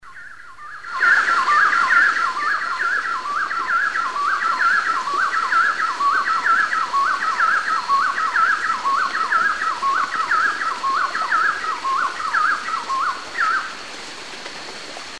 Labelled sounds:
Chestnut Wood Quail (Odontophorus hyperythrus)
- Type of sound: song
- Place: Reserva La Forzosa (Vereda Roble arriba), Anori, Antioquia, Colombia
- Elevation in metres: 1800
- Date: 2000-06-03 12:29